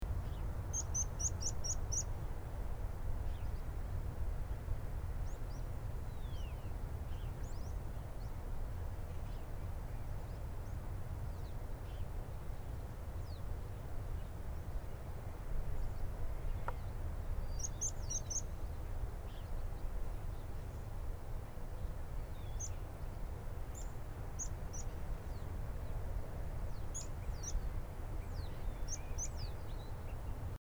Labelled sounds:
Meadow Pipit (Anthus pratensis)
- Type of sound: call, flight call
- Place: Virkie, Shetland Islands, Scotland, United Kingdom
- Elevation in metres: 20
- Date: 2020-09-13 08:30
- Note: Calls from bird on wall, followed by calls from bird flying in